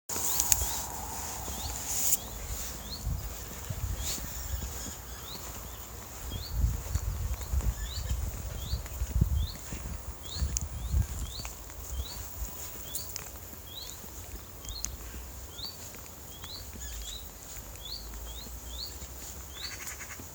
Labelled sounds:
Willow Warbler (Phylloscopus trochilus)
- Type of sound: begging call, call
- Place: Tysvær, Rogaland, Norway
- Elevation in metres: 50
- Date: 2019-06-17 09:30